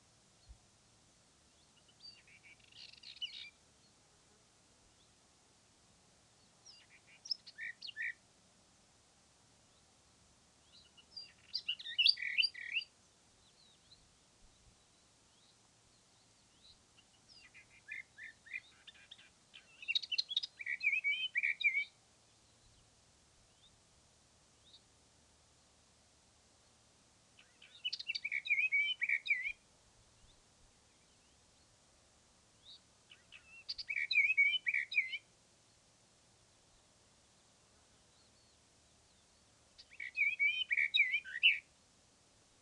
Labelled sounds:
Western Orphean Warbler (Curruca hortensis)
- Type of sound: song
- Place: Campo de Cariñena (near Longares), Zaragoza, Aragon, Spain
- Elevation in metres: 550
- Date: 2023-04-25 07:30